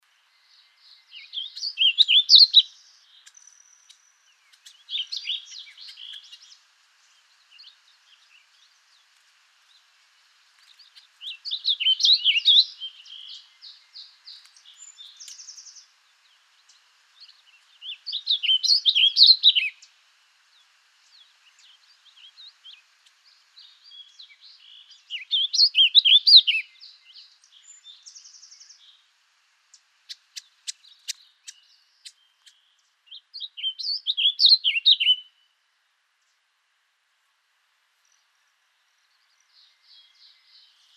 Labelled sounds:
Warbling Vireo (Vireo gilvus)
- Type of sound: call, song
- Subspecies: brewsteri
- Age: adult
- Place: Kingston Canyon, Toiyabe Range, Nevada, United States
- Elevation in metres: 2100
- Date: 2018-06-06 10:03
- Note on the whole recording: recording starts with two-bird interaction with a few soft interaction calls 0:03 to 0:25; good, loud tip calls in flight twice at 0:29 and 1:07; parts over-recorded in first minute